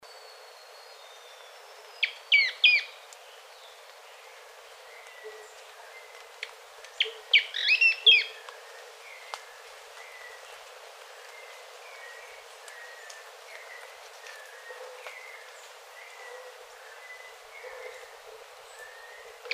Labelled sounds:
Serra do Mar Tyrant-Manakin (Neopelma chrysolophum)
- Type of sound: song
- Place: Campos do Jordão, São Paulo, Brazil
- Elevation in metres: 1600
- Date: 2013-01-26 08:00